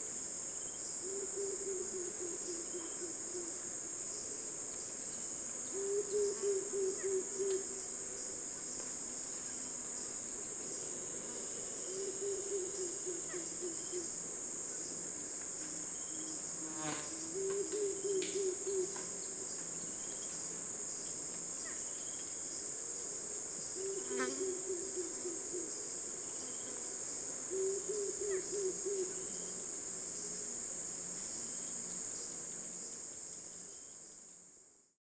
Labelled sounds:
Spectacled Imperial Pigeon (Ducula perspicillata)
- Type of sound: song